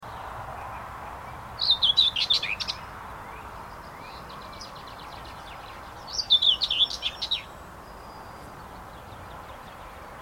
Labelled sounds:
Common Whitethroat (Curruca communis)
- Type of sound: song
- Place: Havelange, Belgium
- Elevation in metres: 260
- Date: 2012-06-20 20:00